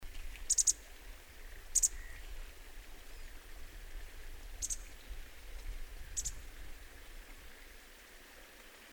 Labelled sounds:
Sharp-tailed Streamcreeper (Lochmias nematura)
- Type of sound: alarm call
- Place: Agulhas Negras (Puesto de Avanzada), Planalto, PN Itatiaia, Rio de Janeiro, Brazil
- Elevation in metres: 2400
- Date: 2004-02-20